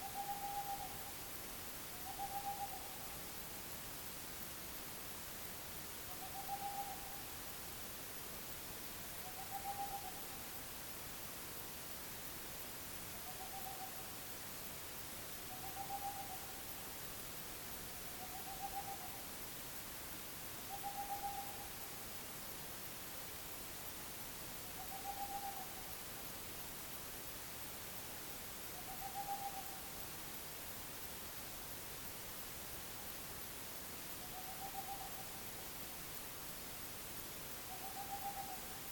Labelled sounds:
Boreal Owl (Aegolius funereus)